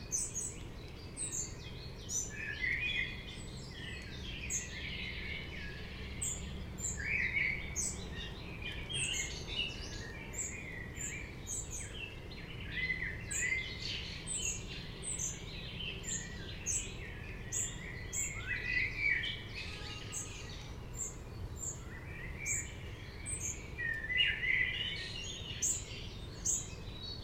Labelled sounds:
Spotted Flycatcher (Muscicapa striata)